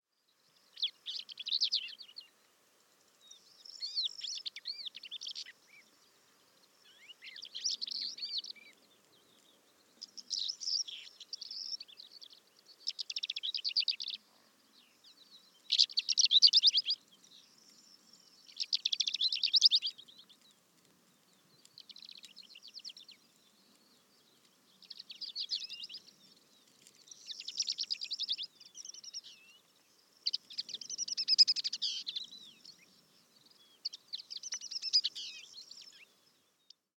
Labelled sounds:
Greater Short-toed Lark (Calandrella brachydactyla)
- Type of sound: song
- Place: Tudela (near Arguedas), Navarre, Navarre, Spain
- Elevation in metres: 300
- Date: 2022-04-17 11:30